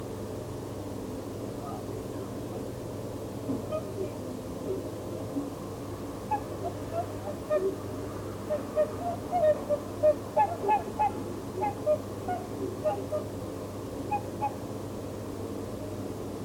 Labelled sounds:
Whooper Swan (Cygnus cygnus)
- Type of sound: call, flight call, nocturnal flight call
- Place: Great Britain (near Scopwick), Lincolnshire, England, United Kingdom
- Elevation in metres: 20
- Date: 2021-03-15 19:54